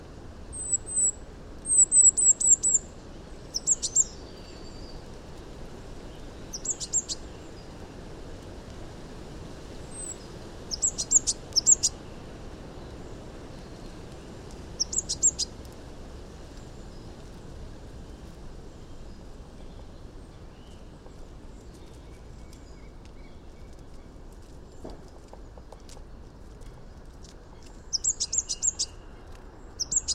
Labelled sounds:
Eurasian Blue Tit (Cyanistes caeruleus)
- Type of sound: call, song
- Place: Valle du gesvres entre pont de forges et Pont de la Verriere, La Chapelle-sur-Erdre, Loire-Atlantique, Pays de la Loire, France
- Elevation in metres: 10
- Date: 2016-01-10 10:30
- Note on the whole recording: wildtronics four birds together searching something in a dense twig vegetation